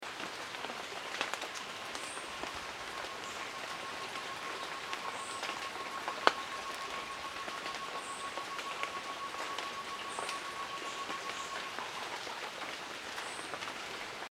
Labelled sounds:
Short-tailed Antthrush (Chamaeza campanisona)
- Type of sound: song
- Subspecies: campanisona
- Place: Joinville, Santa Catarina, Brazil
- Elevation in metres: 180
- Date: 2021-08-30 07:00